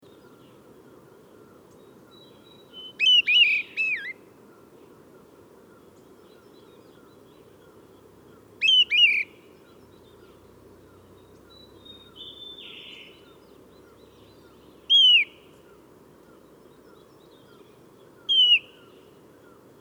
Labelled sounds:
Grey-winged Blackbird (Turdus boulboul)
- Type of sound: song
- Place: Lower Mandala road, Arrunachal Pradesh, India
- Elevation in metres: 2400
- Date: 2019-04-25 16:30